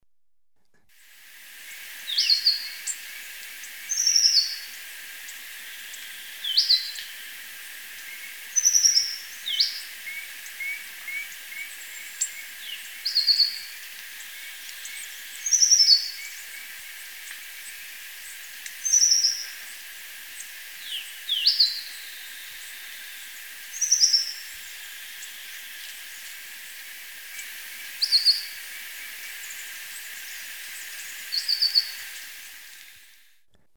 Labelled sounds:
Red-hooded Tanager (Piranga rubriceps)
- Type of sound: duet
- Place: Zamora-Chinchipe: Tapichalaca reserve, Quebrada Honda, Ecuador
- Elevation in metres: 2500
- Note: Moore et al. 2013: Bird Sounds of Ecuador DVD Female less melodious with higher pitched trill